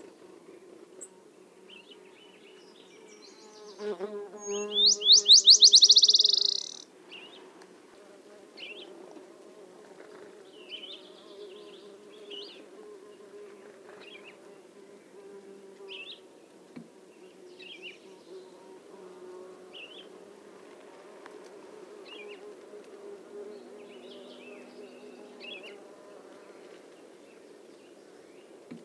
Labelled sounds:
Black-chinned Sparrow (Spizella atrogularis)
- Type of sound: song